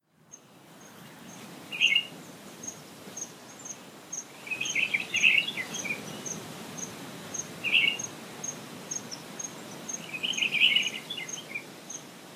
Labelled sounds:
Sombre Greenbul (Andropadus importunus)
- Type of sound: call
- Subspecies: insularis
- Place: Chale Island, Kwale, Kenya
- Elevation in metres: 0
- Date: 2017-07-29 07:00
- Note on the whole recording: Recorder: iPhone 5s; amplified, background noise reduced using Audacity